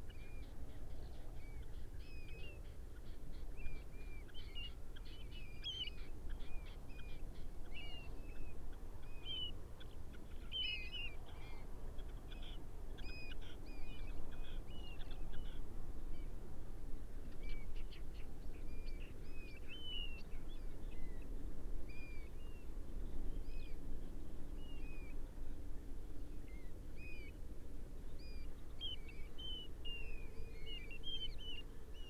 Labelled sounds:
European Golden Plover (Pluvialis apricaria)